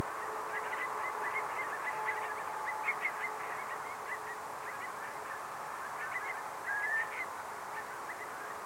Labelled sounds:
Eurasian Curlew (Numenius arquata)
- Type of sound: flight call
- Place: Maarn, Utrechtse Heuvelrug, Utrecht, Netherlands
- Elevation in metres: 10
- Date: 2018-04-16 00:30